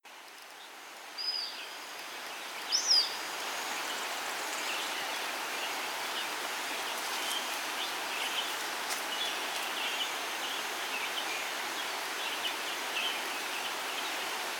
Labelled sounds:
Reunion Harrier (Circus maillardi)
- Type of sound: call
- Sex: male
- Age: juvenile
- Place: Sainte-Clotilde, Saint-Denis, Saint Denis, France
- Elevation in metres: 550
- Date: 2016-01-30 09:30
- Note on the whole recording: Juvenile and adult male birds calling in a steep ravine